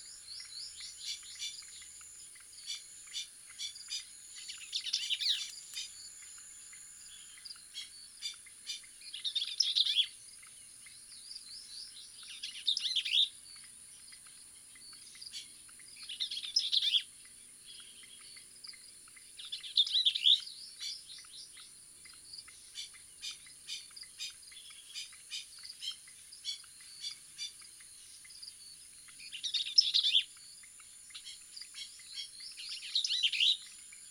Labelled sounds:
Bell's Vireo (Vireo bellii)
- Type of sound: song